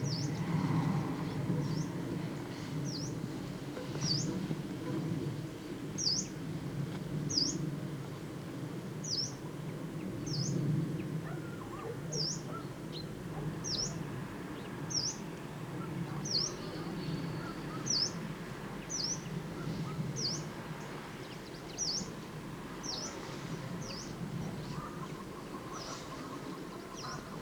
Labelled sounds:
Yellow-browed Warbler (Phylloscopus inornatus)
- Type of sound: call